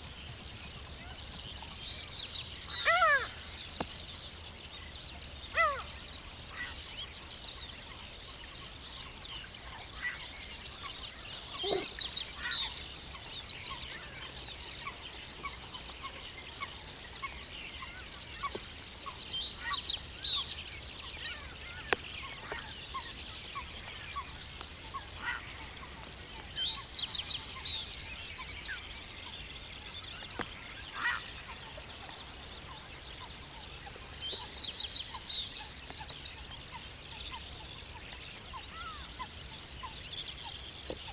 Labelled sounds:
Common Reed Bunting (Emberiza schoeniclus)
- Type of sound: song